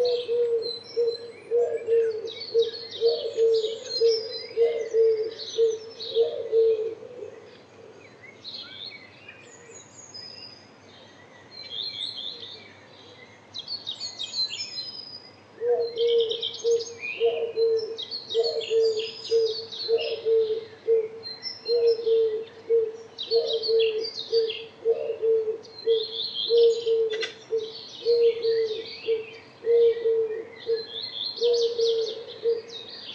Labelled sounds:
Eurasian Collared Dove (Streptopelia decaocto)
- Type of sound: song